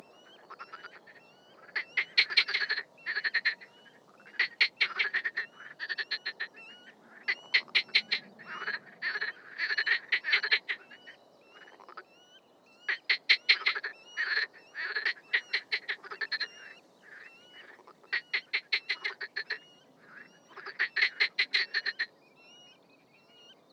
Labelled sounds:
Balkan frog (Pelophylax kurtmuelleri)
- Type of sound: advertisement call
- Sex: male
- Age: adult
- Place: Daviaud - Lim003, France
- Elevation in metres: 0
- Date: 2023-04-18 14:35